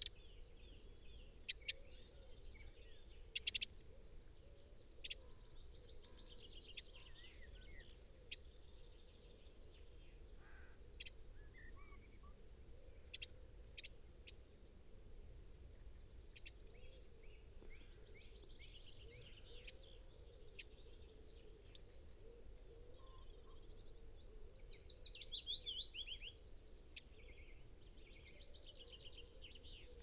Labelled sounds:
Eurasian Wren (Troglodytes troglodytes)